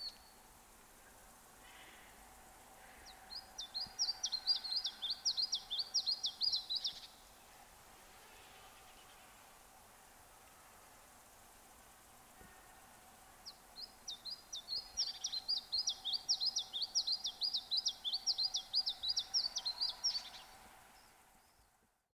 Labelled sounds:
Common Chiffchaff (Phylloscopus collybita)
- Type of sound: song